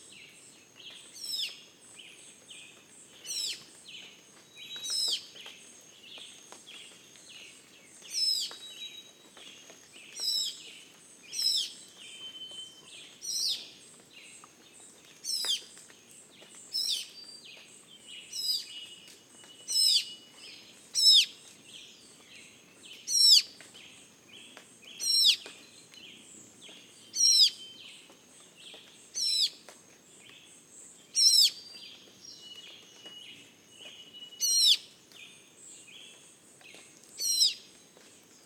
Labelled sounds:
St. Lucia Oriole (Icterus laudabilis)
- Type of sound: call